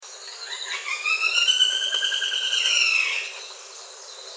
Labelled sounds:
Black-rumped Flameback (Dinopium benghalense)
- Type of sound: call, song
- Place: Bardez (near Aldona), North Goa, Goa, India
- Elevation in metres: 7
- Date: 2013-07-12 18:50